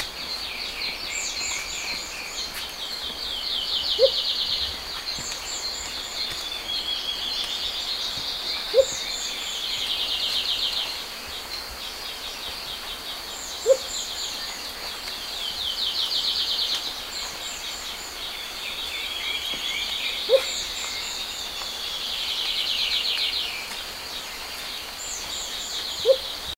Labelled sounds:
Pitta-like Ground Roller (Atelornis pittoides)
- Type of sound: song